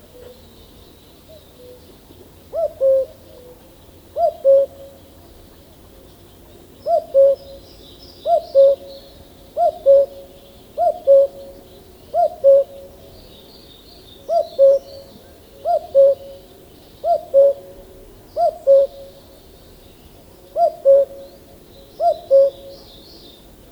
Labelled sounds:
Common Cuckoo (Cuculus canorus)
- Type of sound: song